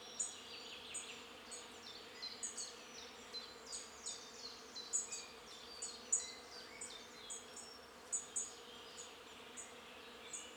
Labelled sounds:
Hawfinch (Coccothraustes coccothraustes)
- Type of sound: begging call